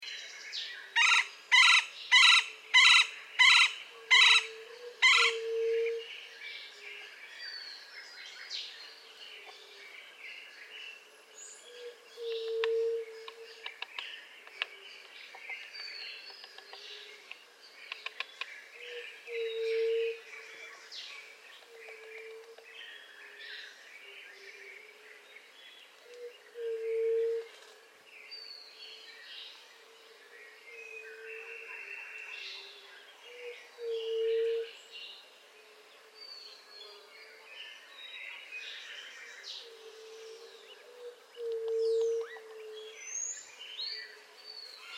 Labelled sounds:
Gila Woodpecker (Melanerpes uropygialis)
- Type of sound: call
- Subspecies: uropygialis
- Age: adult
- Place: Arroyo La Aduana, Álamos, Sonora, Mexico
- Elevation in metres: 600
- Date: 2019-07-23 07:38
- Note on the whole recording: a.k.a. M. u. fuscescens